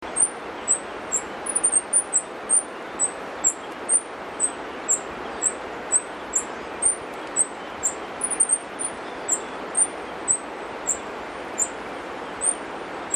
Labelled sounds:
Grey-chinned Hermit (Phaethornis griseogularis)
- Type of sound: call, song
- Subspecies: porcullae
- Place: El Airo, Espindola, Loja, Ecuador
- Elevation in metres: 1800
- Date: 2013-01-10 11:30
- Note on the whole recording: Loud sound of a stream to the background